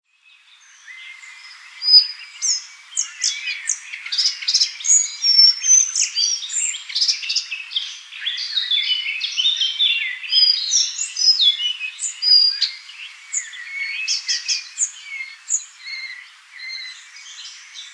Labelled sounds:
Collared Flycatcher (Ficedula albicollis)
- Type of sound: song
- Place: Naturpark Stromberg-Heuchelberg, Baden-Württemberg, Germany
- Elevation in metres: 340
- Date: 2014-04-27
- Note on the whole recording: A second male singing nearby. 9 sec cut out at 2.06 (handling noise)